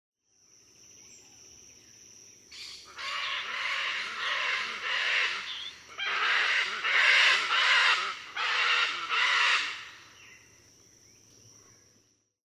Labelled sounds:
Scarlet Macaw (Ara macao)